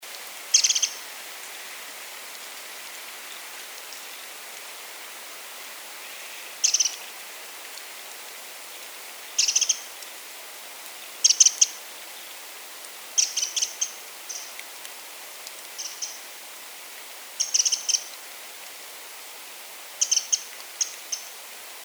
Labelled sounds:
Eurasian Wren (Troglodytes troglodytes)
- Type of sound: call
- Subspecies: szetschuanus
- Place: Jiuzhaigou National Park, Sichuan, China
- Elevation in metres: 3000
- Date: 2005-05-15 11:30